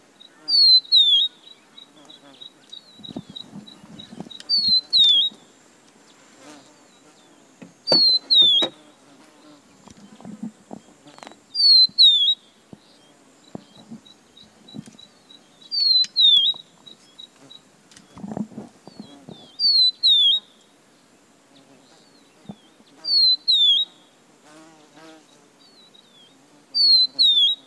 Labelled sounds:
Rufous-naped Lark (Mirafra africana)
- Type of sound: call